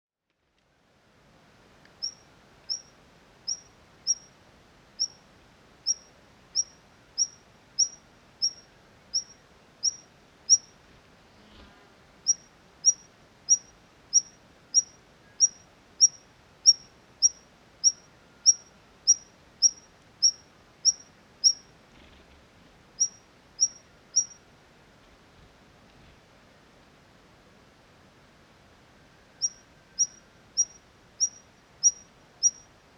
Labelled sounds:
Rufous-gorgeted Flycatcher (Ficedula strophiata)
- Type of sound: call
- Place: near Ghopte, Bagmati, Central Region, Nepal
- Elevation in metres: 3400
- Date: 2023-03-08 08:30